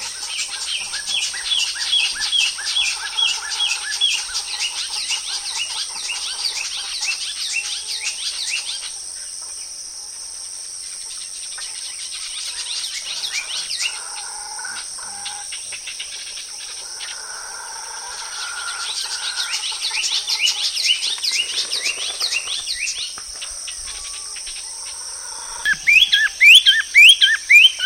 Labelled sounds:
Brown Tit-Babbler (Macronus striaticeps)
- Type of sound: call